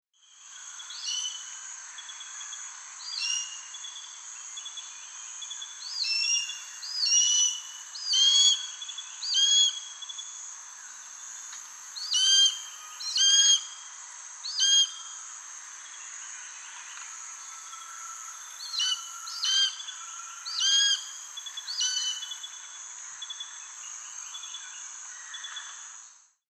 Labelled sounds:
Semiplumbeous Hawk (Leucopternis semiplumbeus)
- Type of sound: long call
- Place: La Selva biological station, Heredia, Costa Rica
- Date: 2010-03-13 17:00
- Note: (Background: Great Tinamou, Bright-rumped Attila)